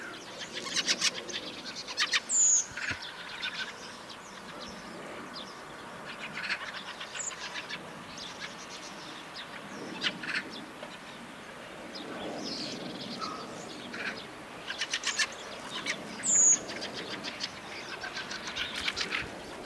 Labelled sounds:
Redwing (Turdus iliacus)
- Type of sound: call
- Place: Rodersdorf, Dorneck, Solothurn, Switzerland
- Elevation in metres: 360
- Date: 2021-01-15 14:30